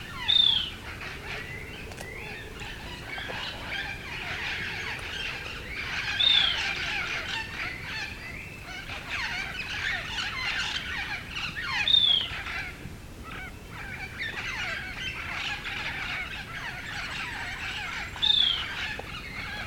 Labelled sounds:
Sierra Nevada Antpitta (Grallaria spatiator)
- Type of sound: call
- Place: San Lorenzo road, Santa Marta mountains, Magdalena, Colombia
- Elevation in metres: 2200
- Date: 2016-04-04 07:00